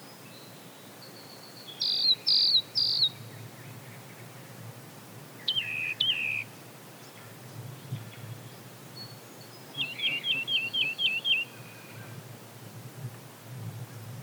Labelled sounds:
Rock Wren (Salpinctes obsoletus)
- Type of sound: song